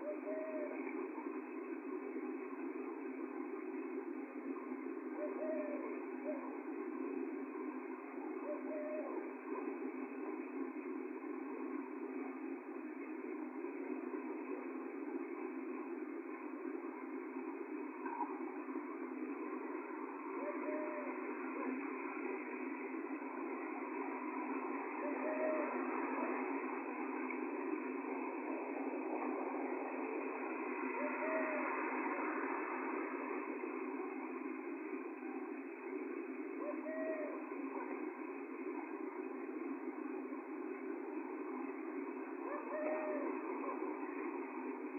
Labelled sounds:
Eurasian Collared Dove (Streptopelia decaocto)
- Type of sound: song